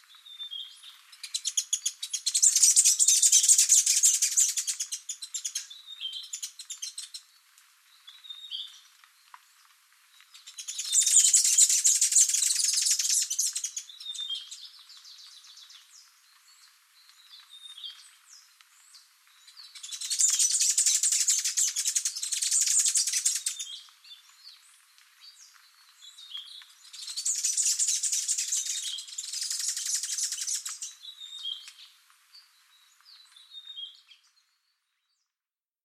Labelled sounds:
Piura Hemispingus (Sphenopsis piurae)
- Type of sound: song